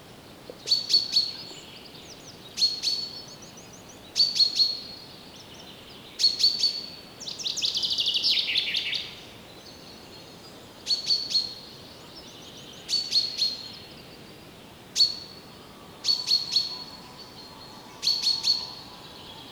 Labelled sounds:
Common Chaffinch (Fringilla coelebs)
- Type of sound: call, song
- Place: Kärevere, Türi Parish, Järva maakond, Estonia
- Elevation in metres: 60
- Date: 2024-03-27 08:00